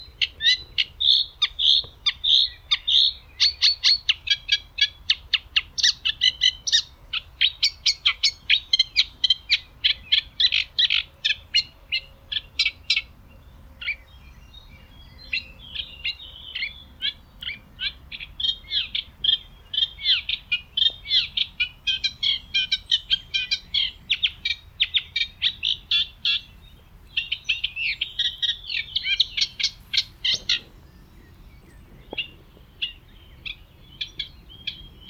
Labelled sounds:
Eurasian Reed Warbler (Acrocephalus scirpaceus)
- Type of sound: song
- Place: Arrondissement de Grenoble (near Crolles), Isere, Auvergne-Rhône-Alpes, France
- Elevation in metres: 240
- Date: 2022-05-03 10:30